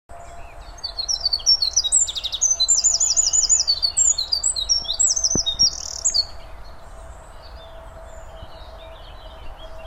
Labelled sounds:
Eurasian Wren (Troglodytes troglodytes)
- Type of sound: song
- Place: Seedorf, Uri, Uri, Switzerland
- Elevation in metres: 440
- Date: 2016-05-02 09:30